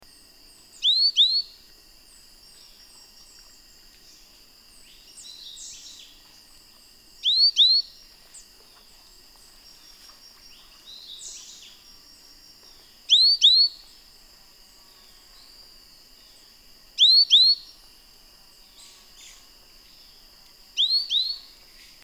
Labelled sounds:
Plumbeous Euphonia (Euphonia plumbea)
- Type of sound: call
- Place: Mitu, Vaupes, Colombia
- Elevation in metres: 190
- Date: 2011-06-12 06:50
- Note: calls from a male bird